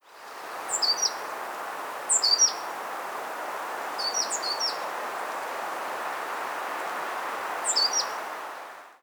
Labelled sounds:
African Blue Tit (Cyanistes teneriffae)
- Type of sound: call
- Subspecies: ultramarinus
- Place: Forêt de Teboursouk, Teboursouk, Beja, Tunisia
- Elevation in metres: 320
- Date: 2016-02-05 11:45